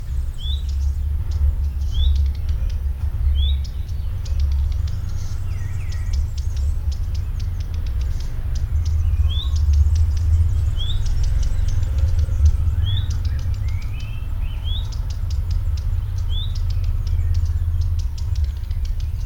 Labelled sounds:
Common Redstart (Phoenicurus phoenicurus)
- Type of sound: alarm call
- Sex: female
- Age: adult
- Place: Brenzone (near Brenzone sul Garda), Provincia di Verona, Veneto, Italy
- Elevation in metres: 160
- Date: 2022-06-05 12:10